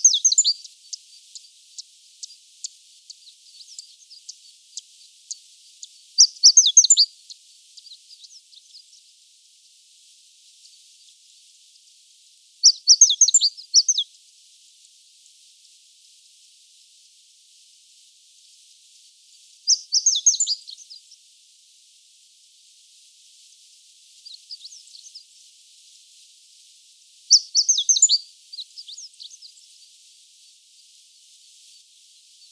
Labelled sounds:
Japanese Reed Bunting (Emberiza yessoensis)
- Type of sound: song